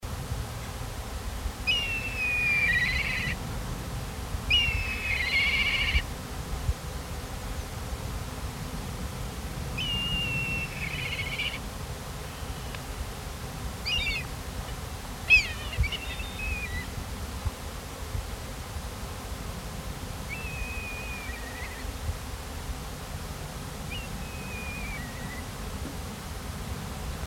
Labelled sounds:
Black Kite (Milvus migrans)
- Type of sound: call
- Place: 1 km NE Salto de Gitano, PN Monfragüe, Extremadura, Spain
- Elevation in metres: 300
- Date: 2014-04-06 16:00
- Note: Perched on pylon, then in flight chased by two others